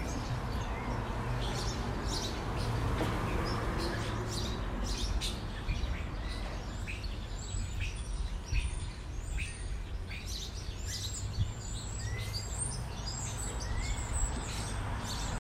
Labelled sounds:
House Sparrow (Passer domesticus)
- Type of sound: street traffic